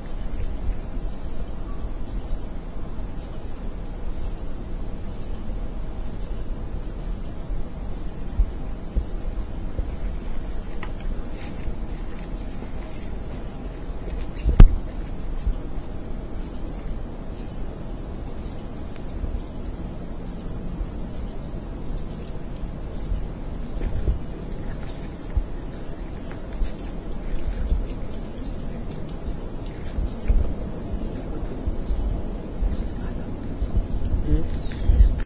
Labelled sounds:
Sparkling Violetear (Colibri coruscans)
- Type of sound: song
- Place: Municipio El Calvario (Meta), Colombia
- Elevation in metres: 2100
- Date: 2012-03-03 09:11